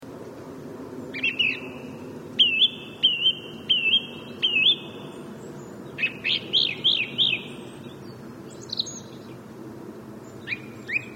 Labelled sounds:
Song Thrush (Turdus philomelos)
- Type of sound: song
- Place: Roques Blanques (near Piera), Barcelona, Catalonia, Spain
- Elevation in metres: 600
- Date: 2017-02-27 11:53